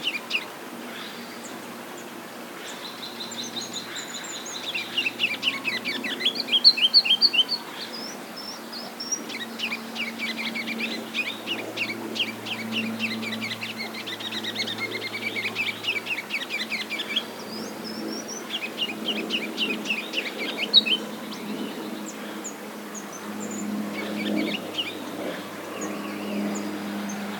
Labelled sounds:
Ruby-crowned Kinglet (Corthylio calendula)
- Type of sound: song
- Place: Walnut Creek Park, San Dimas, Los Angeles County, California, United States
- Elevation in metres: 180
- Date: 2020-02-24 08:38
- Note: Recorded while the bird was foraging in a coast live oak in a canyon along a creek. Equipment: Sony PCM-M10 and a Sennheiser ME67